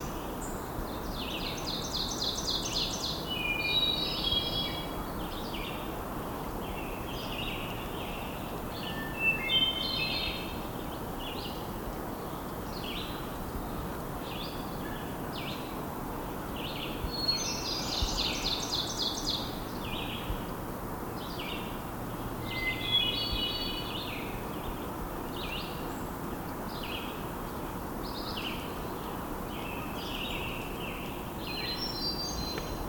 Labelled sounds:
Hermit Thrush (Catharus guttatus)
- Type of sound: song
- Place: Chelsea (near Gatineau), Communauté-Urbaine-de-l'Outaouais, Québec, Canada
- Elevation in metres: 110
- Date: 2017-06-04 07:30
- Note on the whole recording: Recorded using Tascam DR-05 and Sennheiser ME66